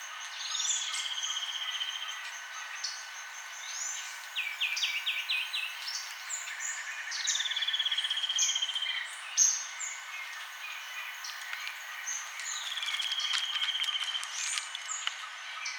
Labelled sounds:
Trilling Gnatwren (Ramphocaenus melanurus)
- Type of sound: song
- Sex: male
- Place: Radisson Summit Hotel, Panamá, Panama
- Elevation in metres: 110
- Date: 2018-03-25 07:30